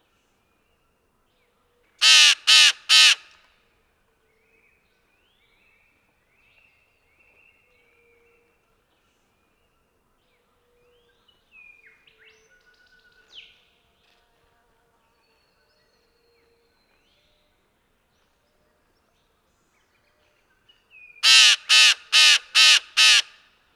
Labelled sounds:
Purplish-backed Jay (Cyanocorax beecheii)
- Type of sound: call